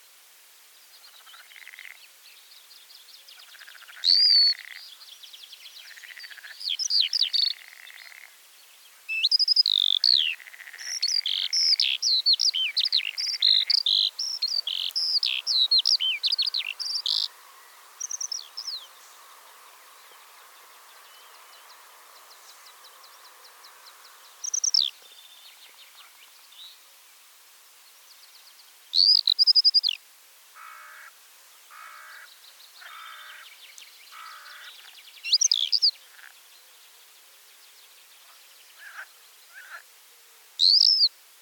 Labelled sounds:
Eurasian Skylark (Alauda arvensis)
- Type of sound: subsong